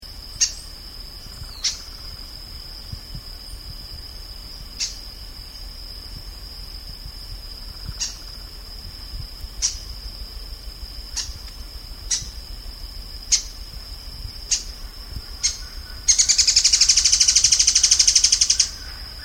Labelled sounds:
Buff-browed Foliage-gleaner (Syndactyla rufosuperciliata)
- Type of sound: call
- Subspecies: oleaginea
- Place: Río Itacua, Santa Cruz, Bolivia
- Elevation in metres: 850
- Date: 1998-07-23 17:57